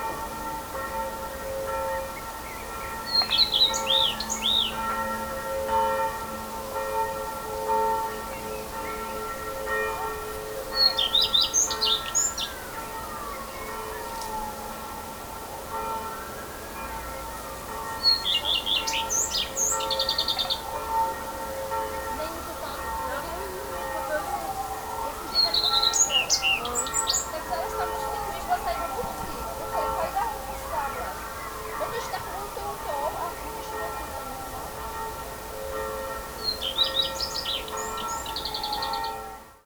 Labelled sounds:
Common Redstart (Phoenicurus phoenicurus)
- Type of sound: song